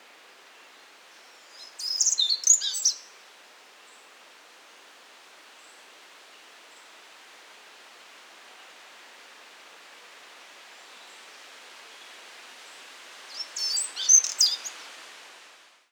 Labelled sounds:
Reunion Stonechat (Saxicola tectes)
- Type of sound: song